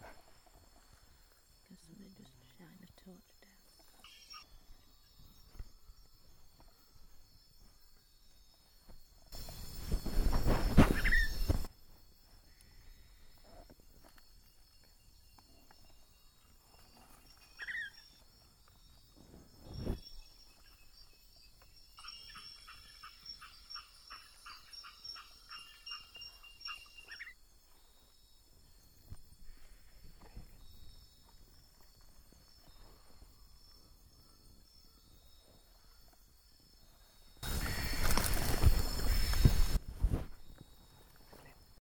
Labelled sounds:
Wallace's Owlet-nightjar (Aegotheles wallacii)
- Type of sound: song